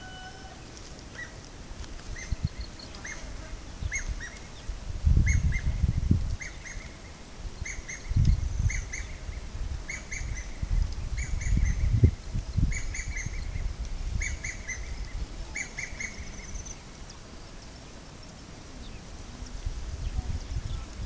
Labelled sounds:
Dark Chanting Goshawk (Melierax metabates)
- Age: adult
- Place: University Campus, Maiduguri, Borno, Nigeria
- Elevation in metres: 340
- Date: 2020-10-20 11:30